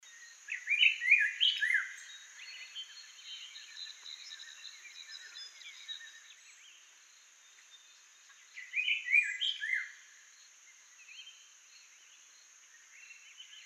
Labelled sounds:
Yellow Grosbeak (Pheucticus chrysopeplus)
- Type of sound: song
- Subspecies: aurantiacus
- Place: Campamento El Triunfo, Chiapas, Mexico
- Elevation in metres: 1900
- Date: 2015-03-24 17:44
- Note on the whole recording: singing from a high, but not very exposed, perch, in forest at the edge of the clearing